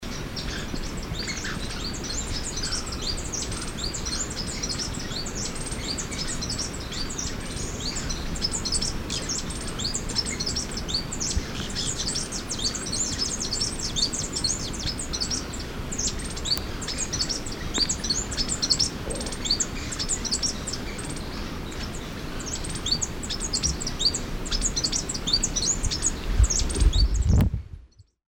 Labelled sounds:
Blue-backed Conebill (Conirostrum sitticolor)
- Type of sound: song
- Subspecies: sitticolor
- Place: Imbabura: 10 km NW Cuellaje, Cord. de Toisan, Ecuador
- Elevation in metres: 3050
- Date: 1991-09-12